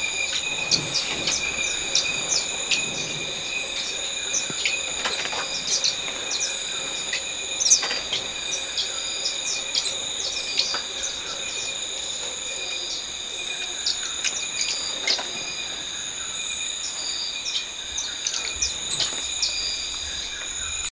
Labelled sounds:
Forest Swallow (Petrochelidon fuliginosa)
- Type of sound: call